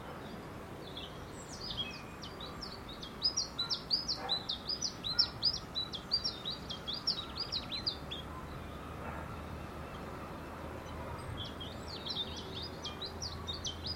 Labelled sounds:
Common Chiffchaff (Phylloscopus collybita)
- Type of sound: song
- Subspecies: tristis
- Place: Lower Moors, St Mary's, Isles of Scilly, England, United Kingdom
- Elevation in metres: 2
- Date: 2013-04-12 12:49
- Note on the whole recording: Uploaded as pure P. c. tristis, but with reservations: Song - tempo/rhythm seems slower than true tristis: maybe this is plastic song (bird aged as 2nd cal-y spring). It does have vague similarities with subsong of a first-winter, published in Catching the Bug, Constantine et al ( 2012). Call - not the classic 'peep' of tristis; rather, an upward inflected 'weet', higher in pitch than collybita, but not unknown in tristis (again cf. Constantine et al. 2012). Incidentally, this makes me wonder whether there is any element of plasticity here, or whether young birds in western Europe are 'learning' the upward inflection from collybita; or a combination of both. Plumage aspect - a fairly typical-looking ‘grey and white type’ individual, but with olive hues to the crown, mantle and scapulars, and yellowish wash to fore-supercilium. Perhaps, not a classic tristis on plumage, but within known range of variation. I have little or no experience regarding development and variability in vocalizations of tristis; or of vocalizations within zone of overlap with abietinus. Note - typical collybita singing in the background (at least 3 were singing and calling from same clump of bushes)